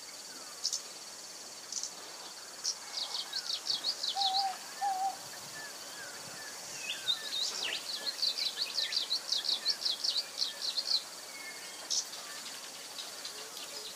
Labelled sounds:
Kamchatka Leaf Warbler (Phylloscopus examinandus)